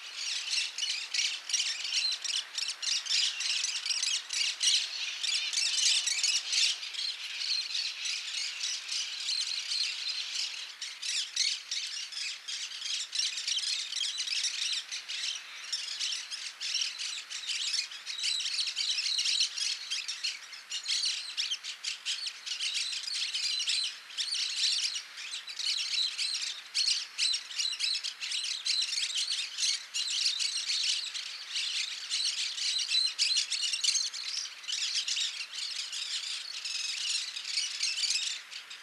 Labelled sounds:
Cliff Parakeet (Myiopsitta luchsi)